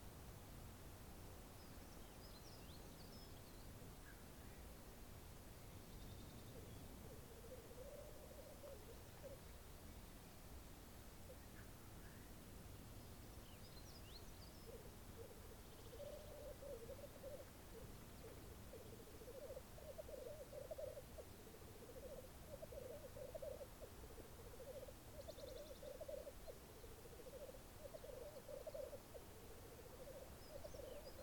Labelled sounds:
Black Grouse (Lyrurus tetrix)
- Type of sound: song